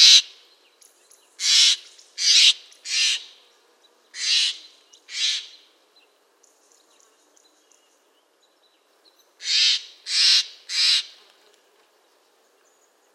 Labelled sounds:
Steller's Jay (Cyanocitta stelleri)
- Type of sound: call